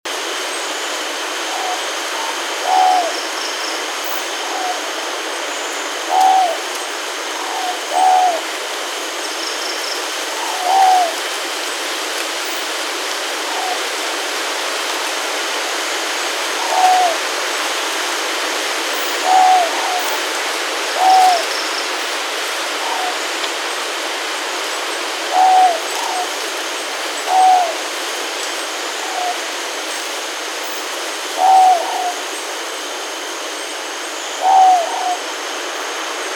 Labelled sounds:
Andaman Hawk-Owl (Ninox affinis)
- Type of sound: song
- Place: Wild Grass Resort, Chidiya Tapu, South Andaman, Andaman and Nicobar Islands, India
- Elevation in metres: 30
- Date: 2015-01-01 18:45